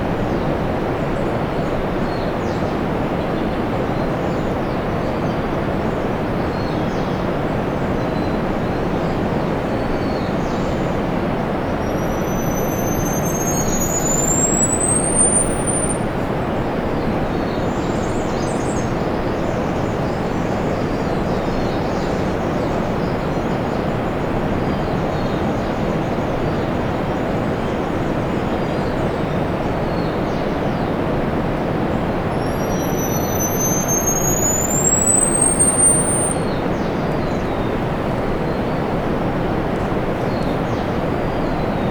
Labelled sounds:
Barred Fruiteater (Pipreola arcuata)
- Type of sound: song